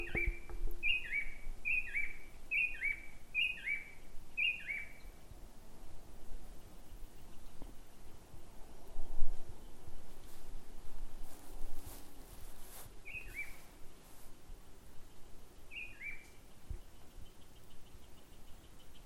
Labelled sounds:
Grey-breasted Wood Wren (Henicorhina leucophrys)
- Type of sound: song
- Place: Santa Rosa de Osos, Antioquia, Colombia
- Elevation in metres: 2700
- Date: 2016-04-14 10:00
- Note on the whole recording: A individual on at branch near the ground inside andean forest fragment . Recording distance was 8 meters